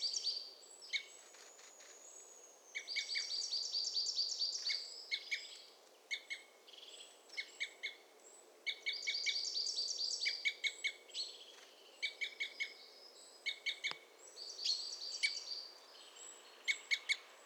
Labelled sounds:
Red Crossbill (Loxia curvirostra)